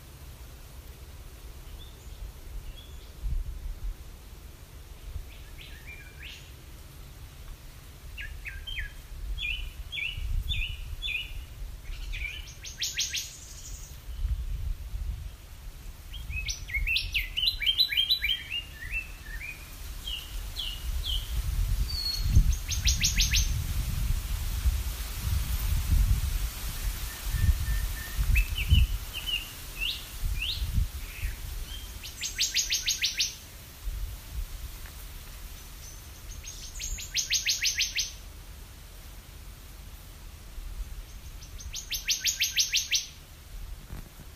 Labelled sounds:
Australian Golden Whistler (Pachycephala pectoralis)